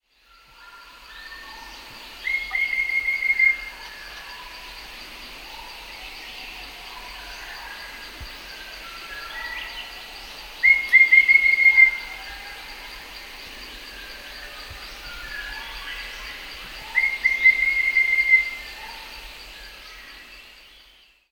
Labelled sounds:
Rufous-fronted Babbler (Cyanoderma rufifrons)
- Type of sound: song
- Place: Song Thai (Maharaj), Thung Yai Naresuan Wildlife Sanctuary, Thailand
- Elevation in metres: 480
- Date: 2015-04-12 09:00